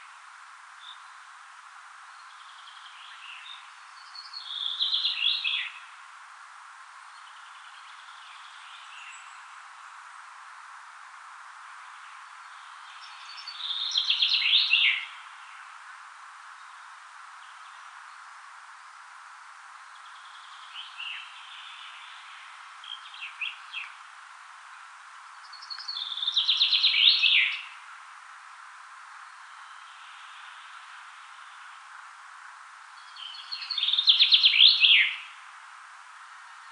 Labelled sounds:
Common Chaffinch (Fringilla coelebs)
- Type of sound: song